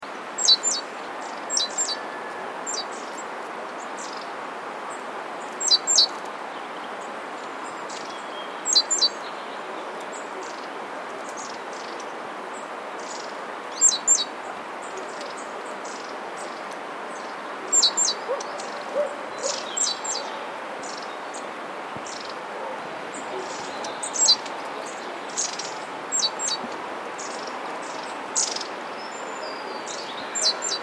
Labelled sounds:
Great Tit (Parus major)
- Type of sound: song
- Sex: male
- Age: adult
- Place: Sisalde, Ames, A Coruña, Galicia, Spain
- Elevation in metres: 30
- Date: 2022-01-12 17:00
- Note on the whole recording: In the background anxious calls of two Long-tailed tits